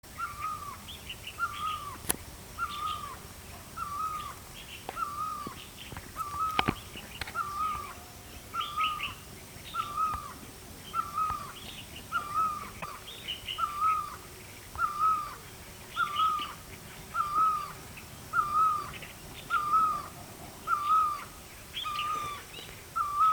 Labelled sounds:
Great Barbet (Psilopogon virens)
- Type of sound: call
- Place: Tatkon, Yamethin, Naypyidaw Union Territory, Myanmar
- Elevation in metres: 440
- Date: 2015-10-27 09:00